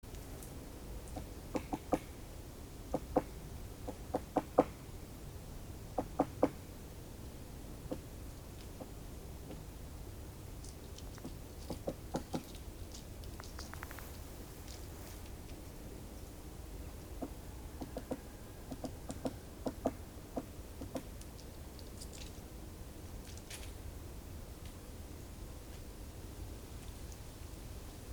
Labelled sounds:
White-backed Woodpecker (Dendrocopos leucotos)
- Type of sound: aft knock on the birch tree
- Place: Zvenigovsky District, Mari El Republic, Russian Federation
- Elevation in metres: 90
- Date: 2013-09-21 08:00